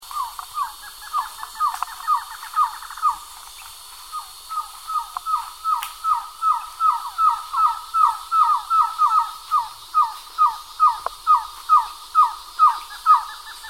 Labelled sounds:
Green-backed Trogon (Trogon viridis)
- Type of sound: song
- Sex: female, male
- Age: adult
- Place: Casimiro de Abreu, State of Rio de Janeiro, Brazil
- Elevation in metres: 50
- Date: 2023-10-08 11:05